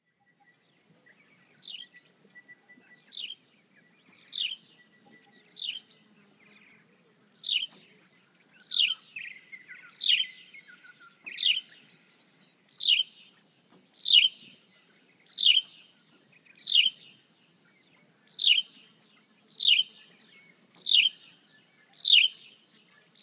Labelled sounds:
Chirruping Wedgebill (Psophodes cristatus)
- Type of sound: song
- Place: Tibooburra, New South Wales, Australia
- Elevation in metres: 180
- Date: 2016-09-06 08:30